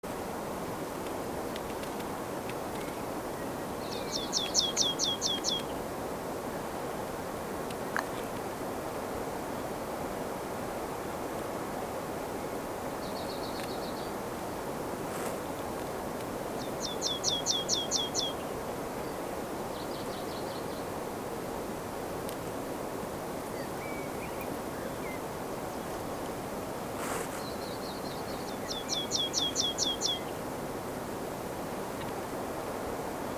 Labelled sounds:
White-capped Bunting (Emberiza stewarti)
- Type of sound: song
- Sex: male
- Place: Tulkibas, South Kazakhstan, Kazakhstan
- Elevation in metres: 1900
- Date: 2014-05-14 06:00